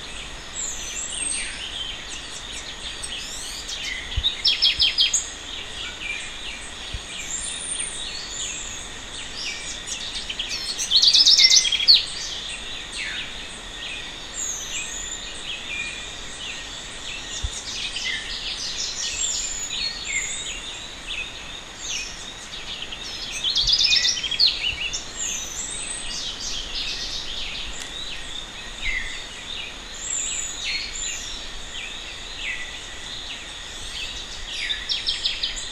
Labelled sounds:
House Wren (Troglodytes aedon)
- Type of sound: song